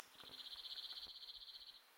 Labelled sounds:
Cirl Bunting (Emberiza cirlus)
- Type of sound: song
- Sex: male
- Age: adult
- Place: Rebigue, Haute-Garonne, Occitanie, France
- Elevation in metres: 280
- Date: 2020-04-19 15:30